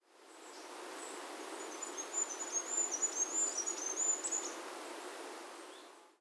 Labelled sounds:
Goldcrest (Regulus regulus)
- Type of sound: song
- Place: Gmina Dobra, limanowski, małopolskie, Poland
- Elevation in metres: 1200
- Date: 2019-08-06 13:17
- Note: Mountain, mostly coniferous forest, high pass filter 300 Hz 48 dB, ZOOM H1